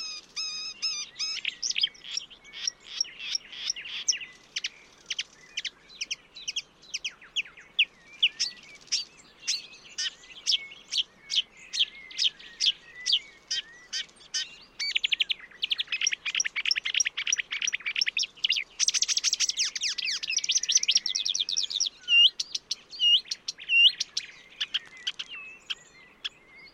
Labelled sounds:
Marsh Warbler (Acrocephalus palustris)
- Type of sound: song